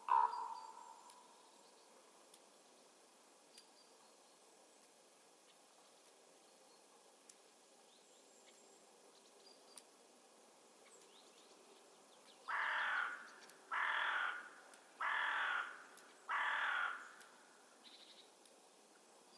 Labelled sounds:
Northern Raven (Corvus corax)
- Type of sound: call